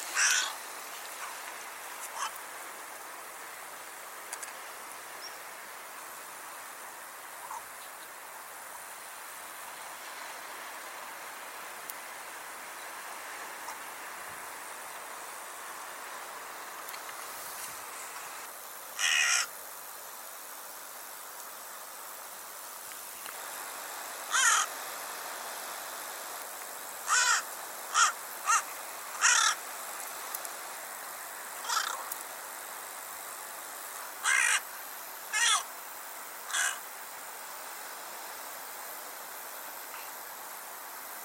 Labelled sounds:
Carrion Crow (Corvus corone)
- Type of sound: call, perched
- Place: Litoral de Moledo, Caminha, Viana do Castelo, Portugal
- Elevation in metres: 10
- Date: 2021-08-30 19:38